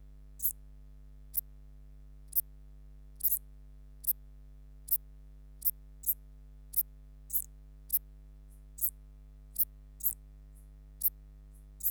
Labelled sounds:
Uvarov's Marbled Bush-cricket (Eupholidoptera uvarovi)
- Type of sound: calling song